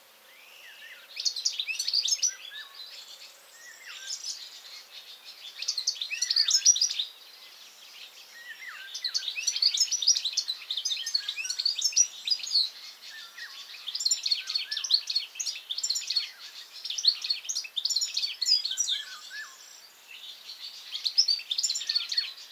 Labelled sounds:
European Goldfinch (Carduelis carduelis)
- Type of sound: song